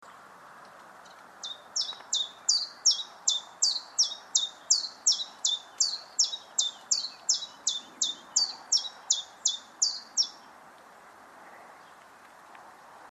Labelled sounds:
Common Chiffchaff (Phylloscopus collybita)
- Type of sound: song
- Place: Handschuhsheimer Feld, (near Heidelberg), Baden-Württemberg, Germany
- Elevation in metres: 110
- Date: 2019-07-07 06:26